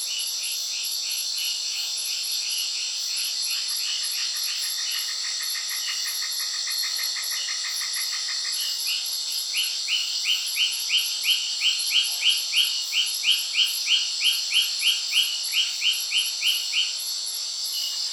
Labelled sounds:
Hylarana laterimaculata
- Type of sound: advertisement call